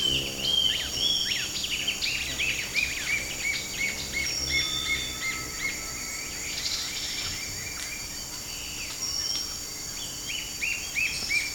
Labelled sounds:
White-flanked Antwren (Myrmotherula axillaris)